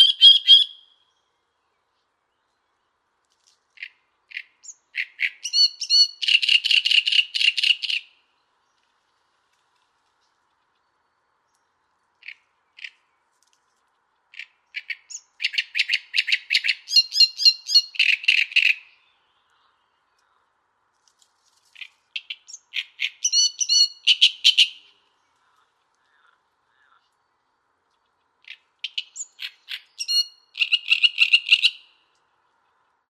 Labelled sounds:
Great Reed Warbler (Acrocephalus arundinaceus)
- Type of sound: song